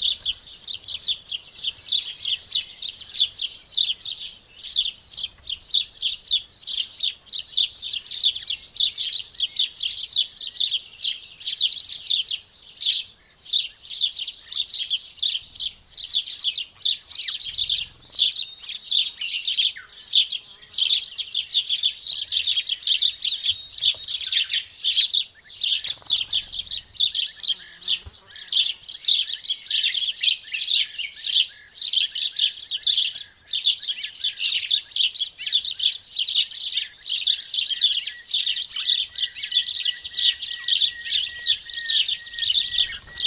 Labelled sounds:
House Sparrow (Passer domesticus)